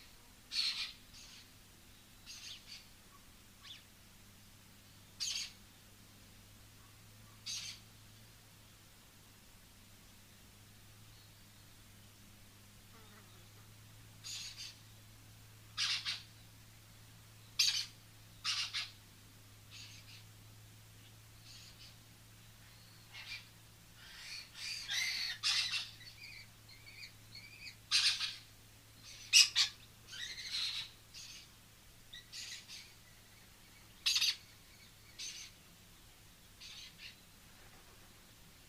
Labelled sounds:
Lesser Kestrel (Falco naumanni)